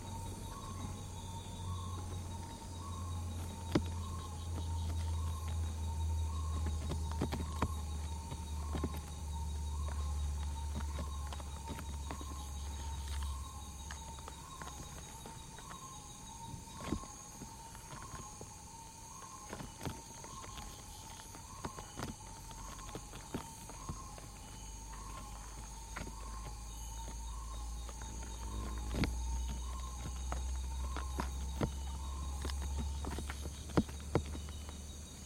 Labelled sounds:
Starred Wood Quail (Odontophorus stellatus)
- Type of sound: song